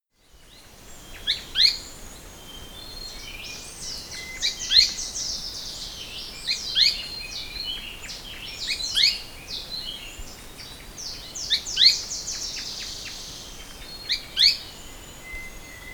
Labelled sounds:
Azara's Spinetail (Synallaxis azarae)
- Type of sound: song
- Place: Mindo, Pichincha, Ecuador
- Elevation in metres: 2050
- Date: 2020-02-02 12:30